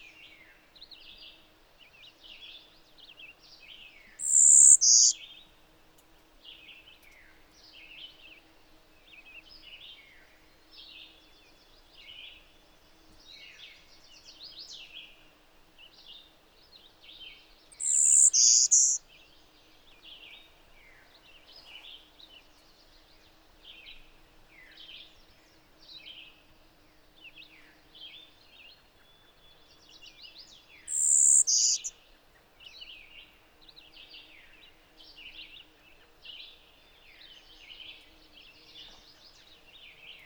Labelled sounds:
Golden-winged Warbler (Vermivora chrysoptera)
- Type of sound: song